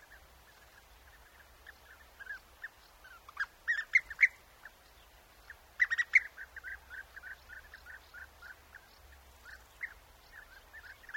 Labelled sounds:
European Bee-eater (Merops apiaster)